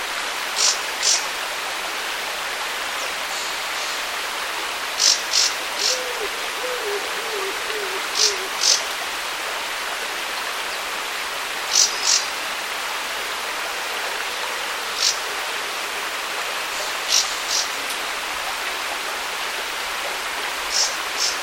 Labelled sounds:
Spectacled Monarch (Symposiachrus trivirgatus)
- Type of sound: call
- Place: Wetar Island, Indonesia
- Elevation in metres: 190
- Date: 2014-10-11 12:00